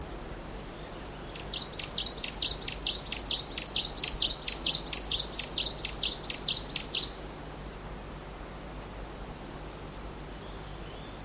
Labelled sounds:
Chinese Leaf Warbler (Phylloscopus yunnanensis)
- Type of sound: song
- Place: Wolong, at Wo Yu Ping, China
- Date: 1999-06-04
- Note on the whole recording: Previously published on AVoCet as AV5439. Certainty: 100%. ID determined by: not specifically indicated; recordist normally sees birds recorded and indicates if any question. Response to playback. GPS: xeno-canto